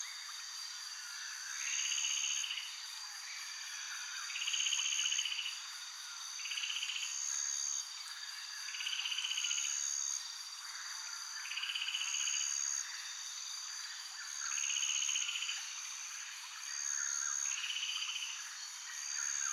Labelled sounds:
Plain Greenbul (Eurillas curvirostris)
- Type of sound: call
- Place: Ngogo Research Camp, Kibale National Park, Kabarole, Western Region, Uganda
- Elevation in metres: 1400
- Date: 2013-03-12 18:45
- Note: Thick undergrowth along stream in mature secondary forest. Originally posted as a mystery; identified by James Bradley